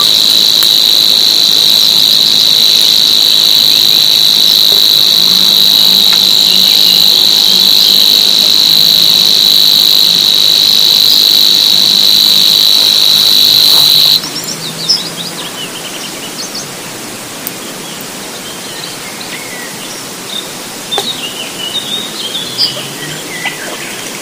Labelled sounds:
Savi's Warbler (Locustella luscinioides)
- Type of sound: song
- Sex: male
- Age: adult
- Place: Hurbanovo, Komárno, Nitra Region, Slovakia
- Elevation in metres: 110
- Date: 2020-04-26 18:00